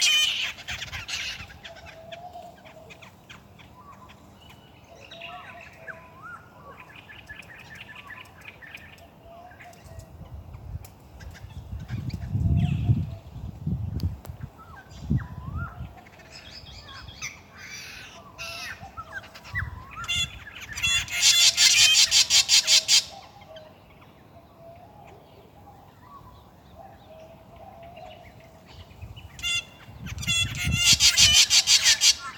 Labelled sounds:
Spangled Drongo (Dicrurus bracteatus)
- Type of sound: song